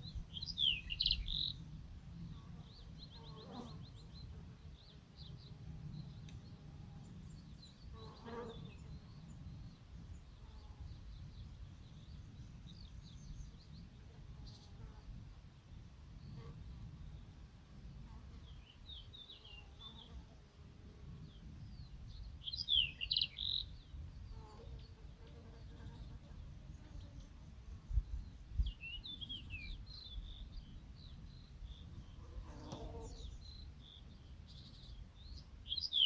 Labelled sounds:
Black-headed Bunting (Emberiza melanocephala)
- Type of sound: song